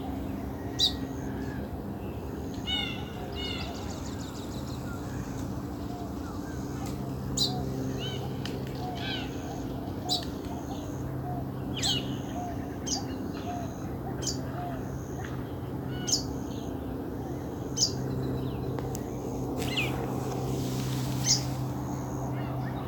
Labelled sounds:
Red-headed Myzomela (Myzomela erythrocephala)
- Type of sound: call
- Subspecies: erythrocephala
- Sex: male
- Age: adult
- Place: Tiwi, City of Darwin, Northern Territory, Australia
- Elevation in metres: 10
- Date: 2022-08-16 07:09